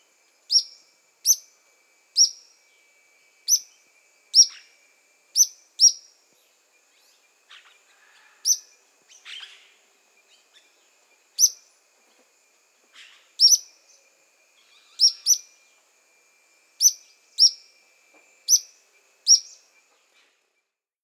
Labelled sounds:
Yellow-olive Flatbill (Tolmomyias sulphurescens)
- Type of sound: call
- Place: Reserva Natural Palmarí, Rio Javarí, AM, Brazil
- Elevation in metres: 80
- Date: 2018-08-27 09:00